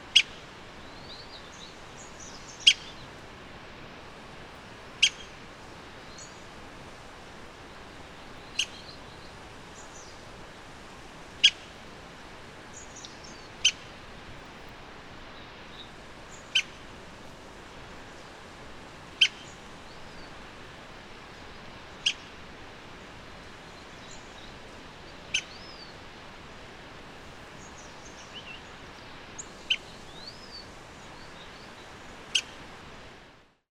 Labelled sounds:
Scaly-bellied Woodpecker (Picus squamatus)
- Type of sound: call